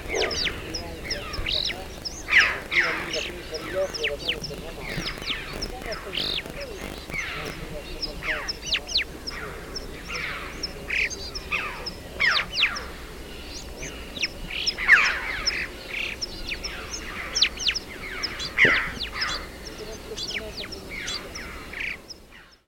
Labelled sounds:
Red-billed Chough (Pyrrhocorax pyrrhocorax)
- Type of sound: flight call